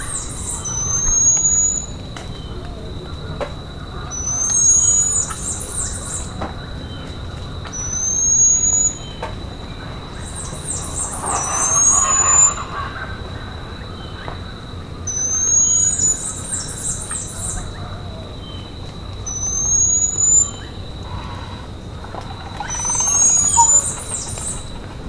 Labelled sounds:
Black-streaked Puffbird (Malacoptila fulvogularis)
- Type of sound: song
- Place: Coroico, La Paz, BO, Bolivia
- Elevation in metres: 1800
- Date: 2005-11-23 07:54
- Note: track T459. Habitat: Garden. Weather: ?. Perch height: 20m. Distance to observer: 10m. Id-ed by: Sight. Sex of main vocalizer: ?. Number vocalizing: 1